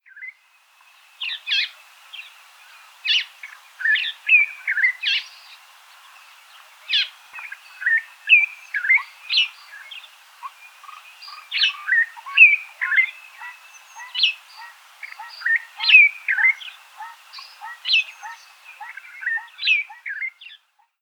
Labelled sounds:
African Red-eyed Bulbul (Pycnonotus nigricans)
- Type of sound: call
- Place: City of Matlosana, Southern DC, North West, South Africa
- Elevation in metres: 1400
- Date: 2019-11-18 05:00